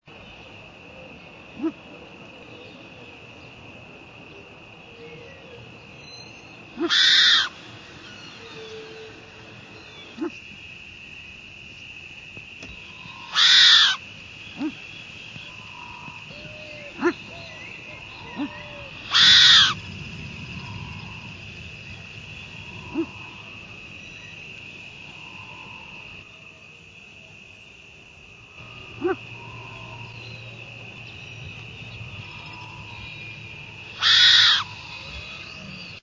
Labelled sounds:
Striped Owl (Asio clamator)
- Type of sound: alarm call, call
- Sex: female, male
- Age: juvenile
- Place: Estancia La Candelaria, Lobos, Buenos Aires, Argentina
- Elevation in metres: 40
- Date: 1978-07-31 18:30
- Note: The Striped was the most abundant owl at La Candelaria (after the Barn Owl). They nested mostly during the austral winter. I found a pair with 3 fledged chicks in an eucalyptus woodland near a marshy area. The cut has a fledgling call at 6.25. The loudest dissonant calls are the female threat calls to me. She often flew around my head or perched just above me. The bark-like "hoots" are the male calls